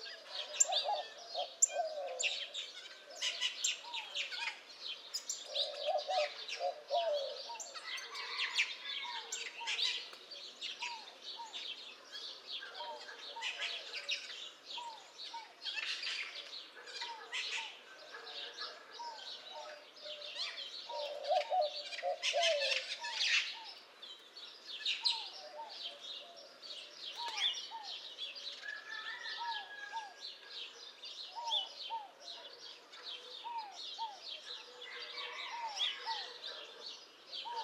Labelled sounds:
Inca Dove (Columbina inca)